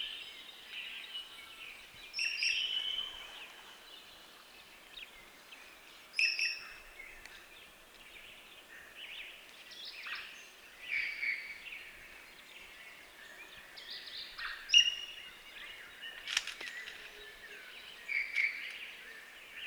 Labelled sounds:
Green Jay (Cyanocorax luxuosus)
- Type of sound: call